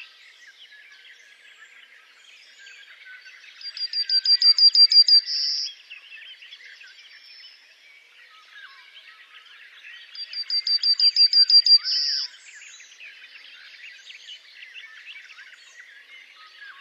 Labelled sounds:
Yellowhammer (Emberiza citrinella)
- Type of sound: song